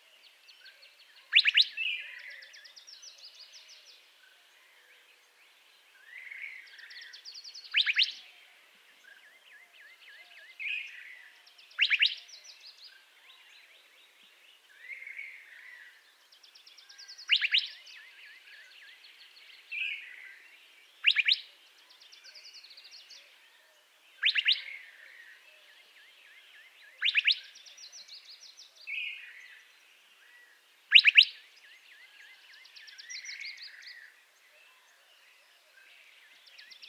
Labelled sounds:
Curve-billed Thrasher (Toxostoma curvirostre)